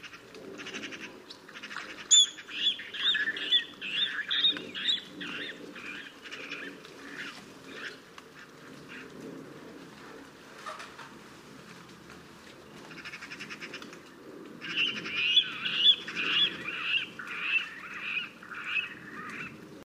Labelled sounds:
Water Rail (Rallus aquaticus)
- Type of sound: call